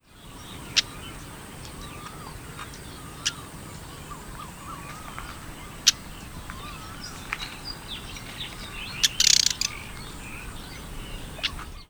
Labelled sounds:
Booted Warbler (Iduna caligata)
- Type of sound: call
- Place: Tambon Bo Kradan, Amphoe Pak Tho, Chang Wat Ratchaburi, Thailand
- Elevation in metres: 10
- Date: 2021-02-28 08:00